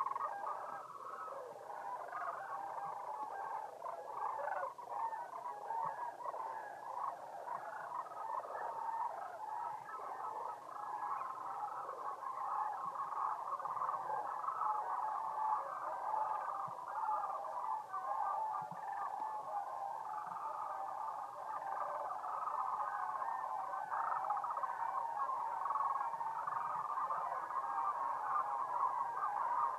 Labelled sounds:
Sandhill Crane (Antigone canadensis)
- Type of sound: call